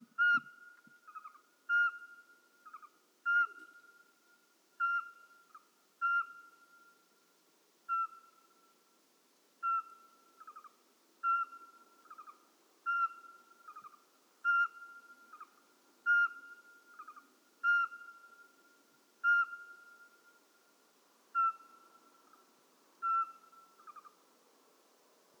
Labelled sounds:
Eurasian Pygmy Owl (Glaucidium passerinum)
- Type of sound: song
- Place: Bäcksjön, Umeå, Västerbottens län, Sweden
- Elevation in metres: 70
- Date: 2018-08-23 21:00